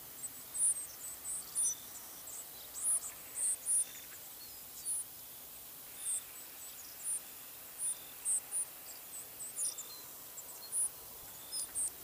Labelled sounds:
Savannah Sparrow (Passerculus sandwichensis)